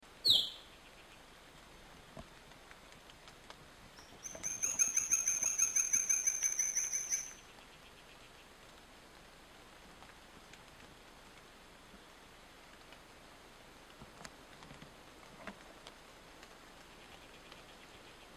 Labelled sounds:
Rufous Scrubbird (Atrichornis rufescens)
- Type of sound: call
- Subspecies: rufescens
- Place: O'Reilly, Scenic Rim Regional, Queensland, Australia
- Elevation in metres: 1100
- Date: 2016-12-23 12:00
- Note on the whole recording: Different calls from the same bird. Rain and frogs can also be heard